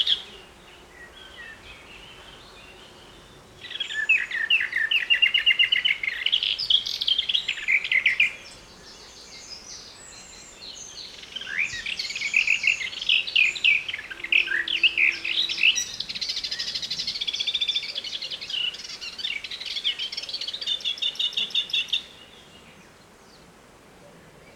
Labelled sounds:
Garden Warbler (Sylvia borin)